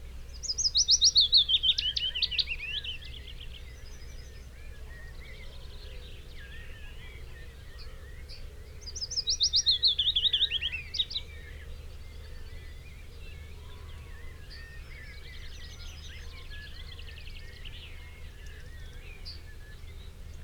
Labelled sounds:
Willow Warbler (Phylloscopus trochilus)
- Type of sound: song